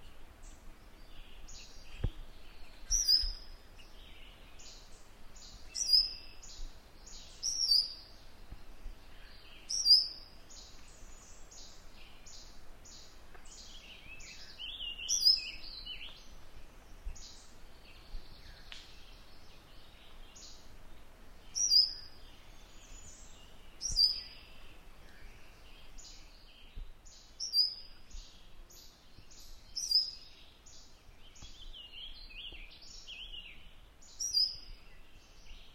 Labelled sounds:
Red-winged Blackbird (Agelaius phoeniceus)
- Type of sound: call